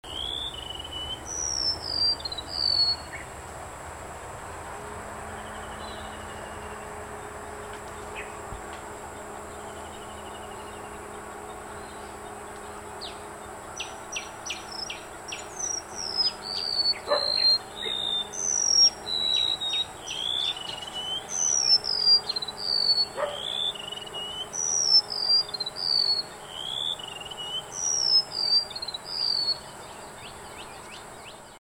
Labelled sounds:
Golden-bellied Gerygone (Gerygone sulphurea)
- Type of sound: song
- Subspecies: sulphurea
- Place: Kinta Wetlands, nr Ipoh, Perak, Malaysia
- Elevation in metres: 20
- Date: 2009-11-23 10:05